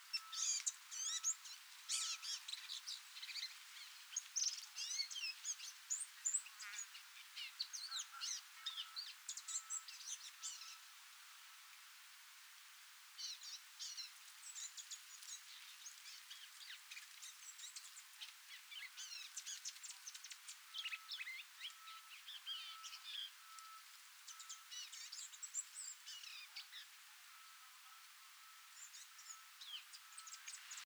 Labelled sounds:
Blue-grey Gnatcatcher (Polioptila caerulea)